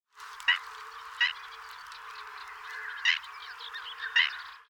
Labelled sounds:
Black-winged Stilt (Himantopus himantopus)
- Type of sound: flight call
- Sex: male
- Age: adult
- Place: Gmina Łęczyca (near Łęczyca), łęczycki, województwo łódzkie, Poland
- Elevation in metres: 100
- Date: 2020-05-15 12:00